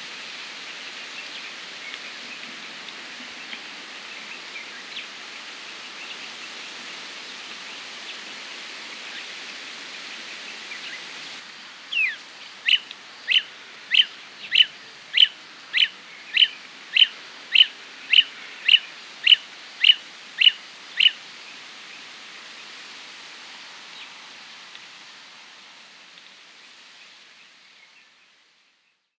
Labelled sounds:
Lesser Honeyguide (Indicator minor)
- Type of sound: song